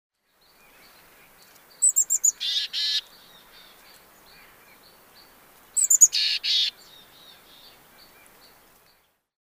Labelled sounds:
Mountain Chickadee (Poecile gambeli)
- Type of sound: call
- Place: Mount Laguna, Agua Dulce Creek, San Diego County, California, United States
- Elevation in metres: 1700
- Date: 2018-11-18 09:55